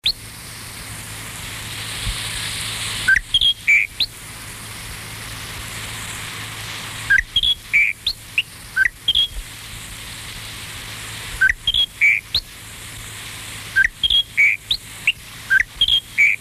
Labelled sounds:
Black-throated Whipbird (Psophodes nigrogularis)
- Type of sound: song
- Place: Fitzgerald River NP, WA, Australia
- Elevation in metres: 120
- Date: 1985-10-10 09:00